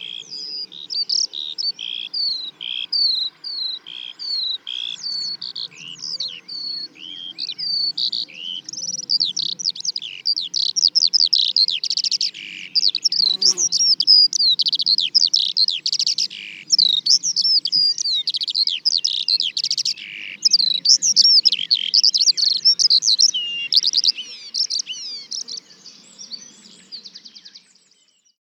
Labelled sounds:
Eurasian Skylark (Alauda arvensis)
- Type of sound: song